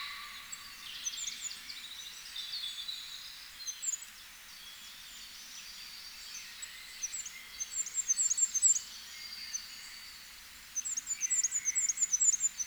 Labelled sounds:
Goldcrest (Regulus regulus)
- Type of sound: song